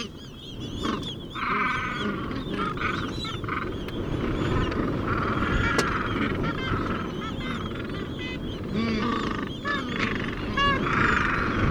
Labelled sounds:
Gentoo Penguin (Pygoscelis papua)
- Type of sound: call